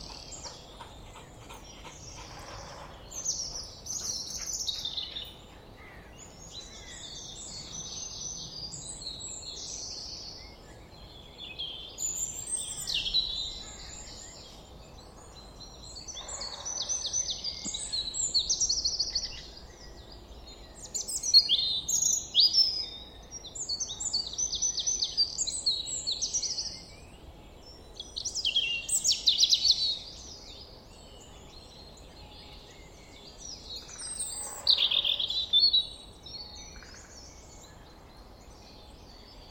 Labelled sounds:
European Robin (Erithacus rubecula)
- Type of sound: song